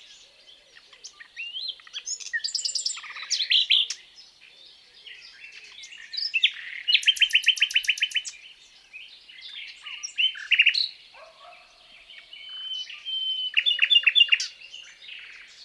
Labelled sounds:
Common Nightingale (Luscinia megarhynchos)
- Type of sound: song